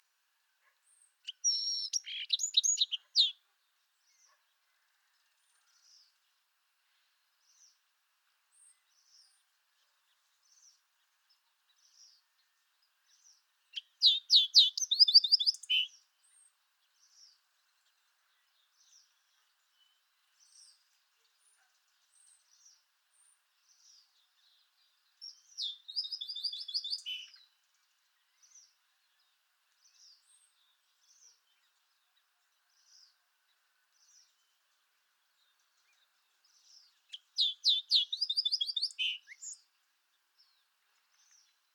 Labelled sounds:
Song Sparrow (Melospiza melodia)
- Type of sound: song
- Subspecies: mexicana
- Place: Sierra Morelos, Toluca, Estado de México, Mexico
- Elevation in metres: 2700
- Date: 2022-10-06 09:25